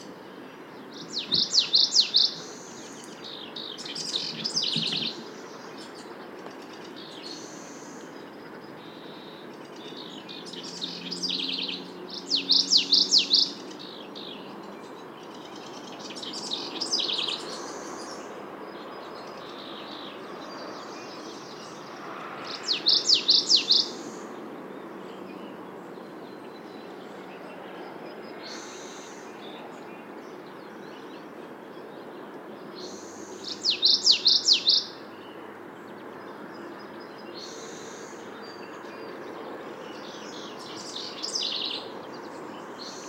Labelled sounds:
Common Yellowthroat (Geothlypis trichas)
- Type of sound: song
- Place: Grizzly Slough, Sacramento County, California, United States
- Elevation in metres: 10
- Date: 2018-04-29 08:27
- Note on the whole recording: An odd two-part song, seems this dialect is heard in other areas in No. CA